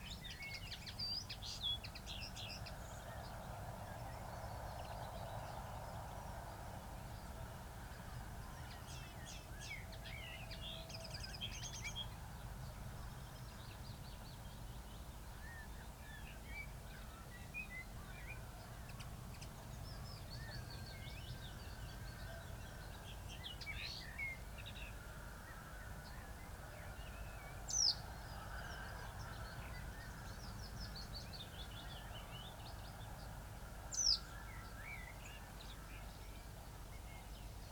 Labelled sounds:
Western Yellow Wagtail (Motacilla flava)